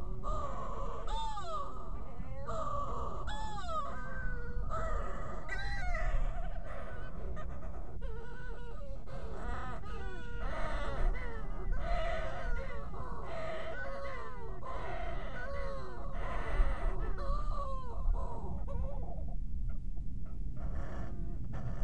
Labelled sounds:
Yelkouan Shearwater (Puffinus yelkouan)